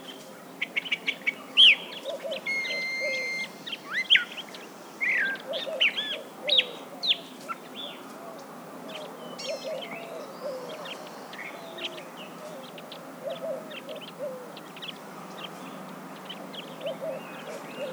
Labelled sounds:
Ocellated Thrasher (Toxostoma ocellatum)
- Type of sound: song